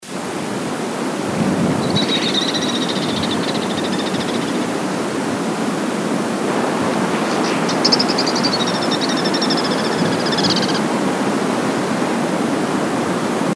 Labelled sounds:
Dark-winged Canastero (Asthenes arequipae)
- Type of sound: song
- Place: Ayacucho: near Señal Cerro Palmaderas W Pampa Galeras, Peru
- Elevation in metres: 3930
- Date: 1987-03-11
- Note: Open scrub-forest of Polylepis incana